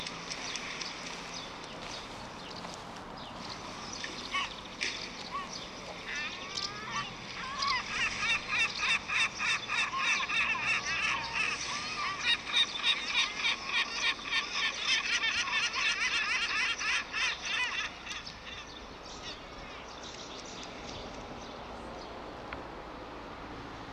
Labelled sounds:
Yellow-legged Gull (Larus michahellis)
- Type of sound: song
- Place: Peyia, Paphos, Cyprus
- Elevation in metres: 10
- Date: 2024-04-06 18:00